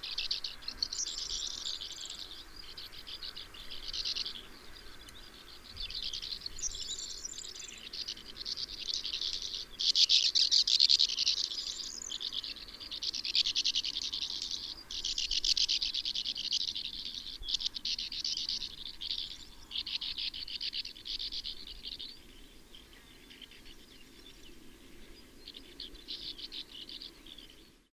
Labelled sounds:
Sand Martin (Riparia riparia)
- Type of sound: song